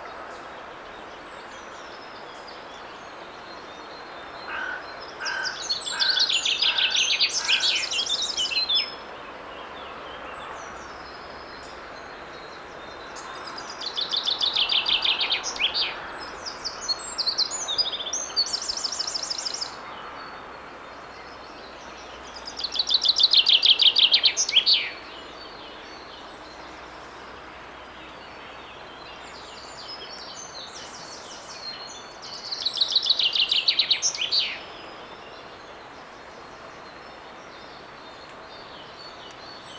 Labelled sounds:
Common Chaffinch (Fringilla coelebs)
- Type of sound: song